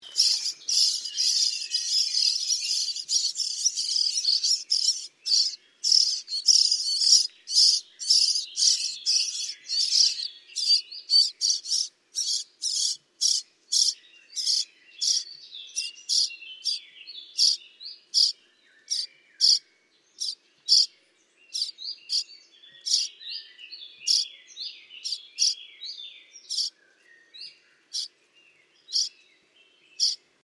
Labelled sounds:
Common Starling (Sturnus vulgaris)
- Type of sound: begging call
- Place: Bialowieza, Poland
- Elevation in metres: 160
- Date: 2012-05-15